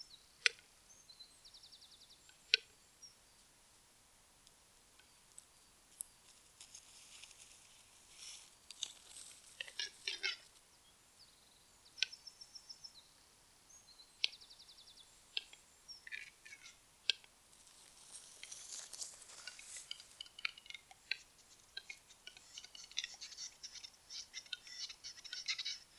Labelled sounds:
Western Capercaillie (Tetrao urogallus)
- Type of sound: song